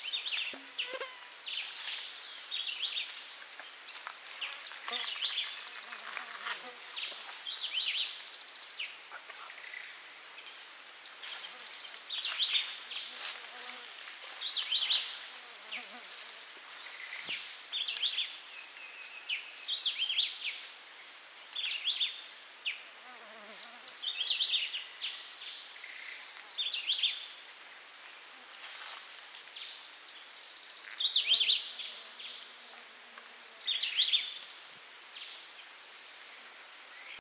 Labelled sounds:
Iquitos Gnatcatcher (Polioptila clementsi)
- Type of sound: song